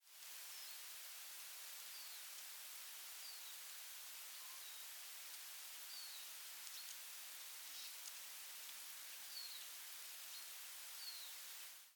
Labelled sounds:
Eurasian Siskin (Spinus spinus)
- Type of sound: call
- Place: Genova, Città Metropolitana di Genova, Liguria, Italy
- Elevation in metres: 440
- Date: 2020-12-07 07:34